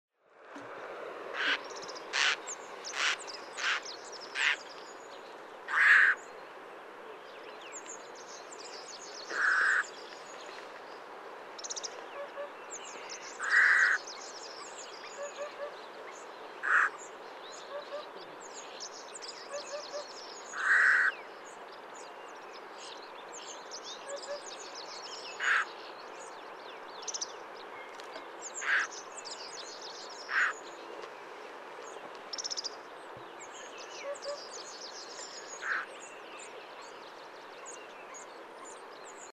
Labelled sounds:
Eurasian Hoopoe (Upupa epops)
- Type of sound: call
- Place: Monastery south of Lhasa, China
- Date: 2019-07-24 08:00